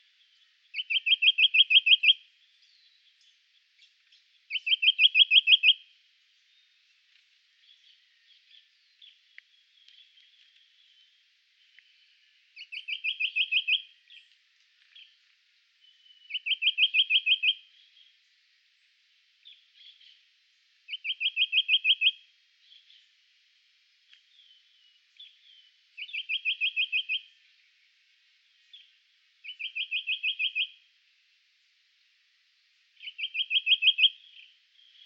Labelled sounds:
Flat-billed Vireo (Vireo nanus)
- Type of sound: song
- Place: Rabo de Gato, Independencia, Dominican Republic
- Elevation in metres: 400
- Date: 2016-03-15 08:00